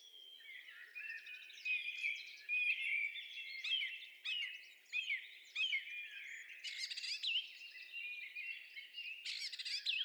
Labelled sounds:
Song Thrush (Turdus philomelos)
- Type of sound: song